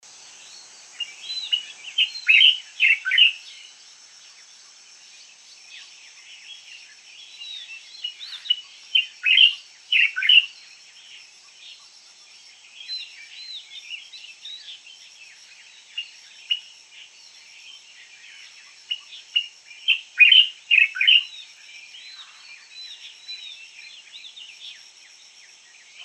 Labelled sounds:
Light-vented Bulbul (Pycnonotus sinensis)
- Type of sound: song
- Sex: male
- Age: adult
- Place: Maipo, Hong Kong, China
- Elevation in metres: 0
- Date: 2017-06-24 05:13